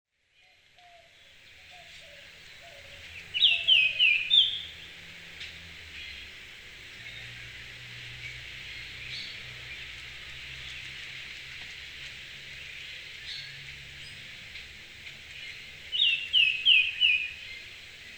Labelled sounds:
Baltimore Oriole (Icterus galbula)
- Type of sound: song
- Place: Mejicanos, San Salvador, San Salvador, El Salvador
- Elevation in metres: 750
- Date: 2014-10-19 09:00